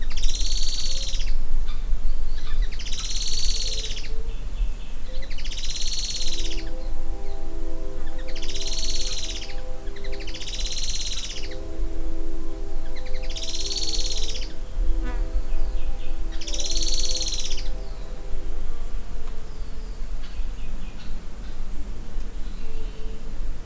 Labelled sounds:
Olivaceous Woodcreeper (Sittasomus griseicapillus)
- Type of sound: song
- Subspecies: jaliscensis
- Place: Amatlan, Veracruz, Mexico
- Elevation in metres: 700
- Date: 2007-06-03 17:00